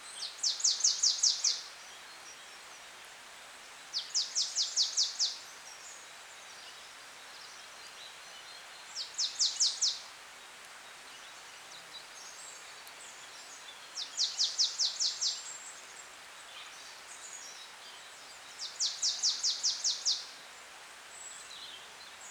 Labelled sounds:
Marsh Tit (Poecile palustris)
- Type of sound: song